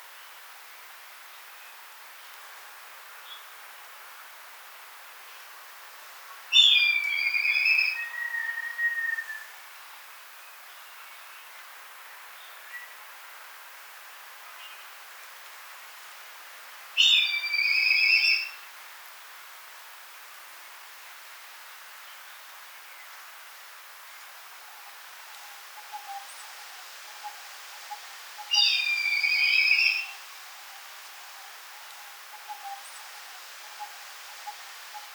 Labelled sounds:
Yellow-billed Kite (Milvus aegyptius)
- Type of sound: song
- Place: Bissau, Bissau, Guinea-Bissau
- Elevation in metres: 30
- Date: 2020-01-14 08:13